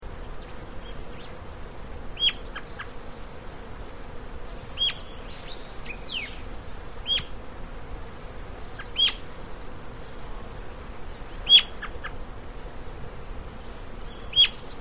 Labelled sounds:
Chiguanco Thrush (Turdus chiguanco)
- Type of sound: alarm call
- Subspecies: anthracinus
- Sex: female
- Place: Titi Amaya, near Inquisivi, La Paz, Bolivia
- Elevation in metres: 3250
- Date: 1993-11-19 8:30
- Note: Perched in full view